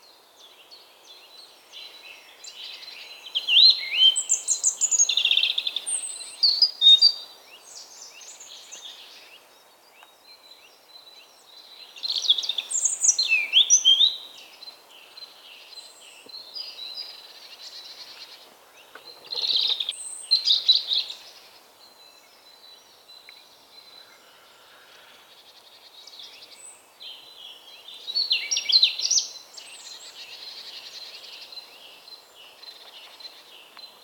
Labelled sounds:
European Robin (Erithacus rubecula)
- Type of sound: song